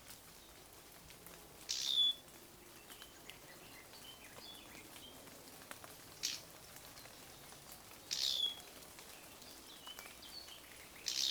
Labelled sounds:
Blyth's Reed Warbler (Acrocephalus dumetorum)
- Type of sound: alarm call